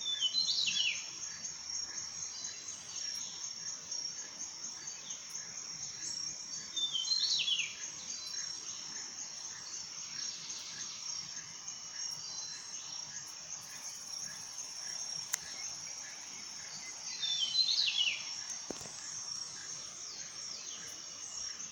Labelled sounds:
Rufous-breasted Wren (Pheugopedius rutilus)
- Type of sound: song